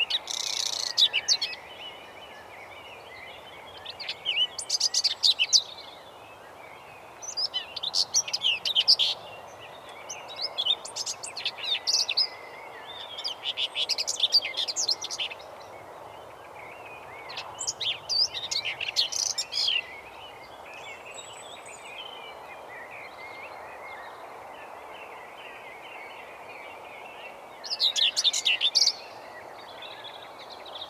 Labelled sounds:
Common Whitethroat (Curruca communis)